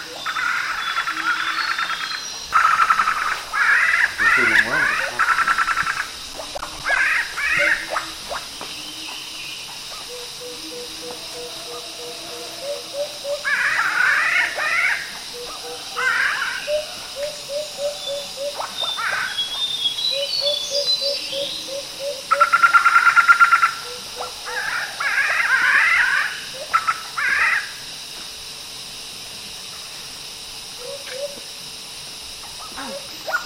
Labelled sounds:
Black Laughingthrush (Melanocichla lugubris)